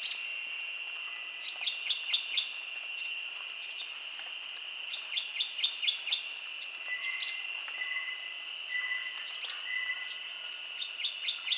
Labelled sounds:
Black-naped Monarch (Hypothymis azurea)
- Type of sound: song